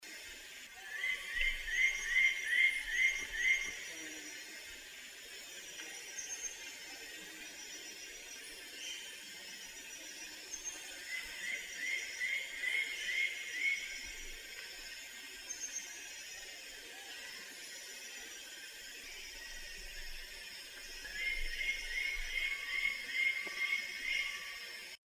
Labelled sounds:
White-throated Woodpecker (Piculus leucolaemus)
- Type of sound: song
- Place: Floresta Ombrófila de Transição, Mata da Água Fria, Guaraí, Tocantins, Brazil
- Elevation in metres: 280
- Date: 2014-03-21 07:30